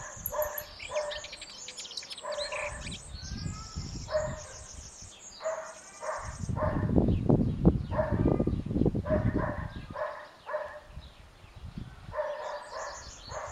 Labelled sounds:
Lesser Whitethroat (Curruca curruca)
- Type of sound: song